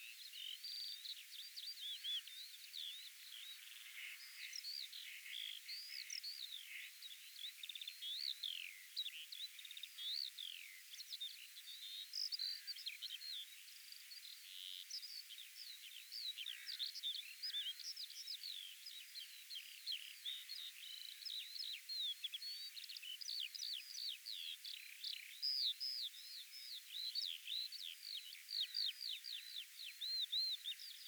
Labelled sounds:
Eurasian Skylark (Alauda arvensis)
- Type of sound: song